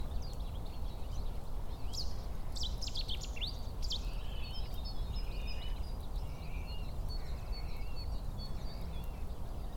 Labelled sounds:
Cetti's Warbler (Cettia cetti)
- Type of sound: song
- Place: Arrondissement de Reims (near Reims), Marne, Grand Est, France
- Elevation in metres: 90
- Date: 2022-03-05 09:30